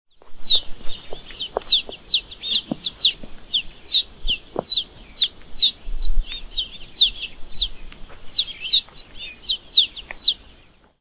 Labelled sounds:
Chestnut-bellied Seedeater (Sporophila castaneiventris)
- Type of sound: song
- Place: Vereda San Antonio Mocoa, Putumayo, Colombia
- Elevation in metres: 1100
- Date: 2020-02-10 15:30